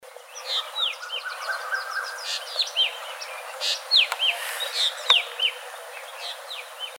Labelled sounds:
Asian Koel (Eudynamys scolopaceus)
- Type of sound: call
- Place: Calangute beach, North Goa, Goa, India
- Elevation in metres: 10
- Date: 2017-12-15 15:30